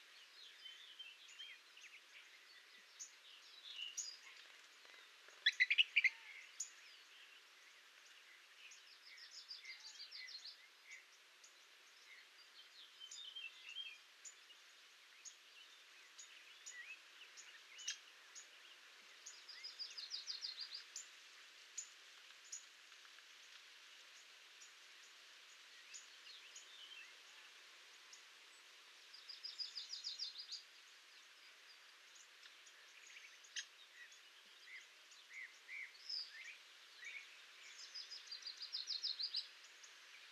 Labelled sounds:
Thick-billed Kingbird (Tyrannus crassirostris)
- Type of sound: call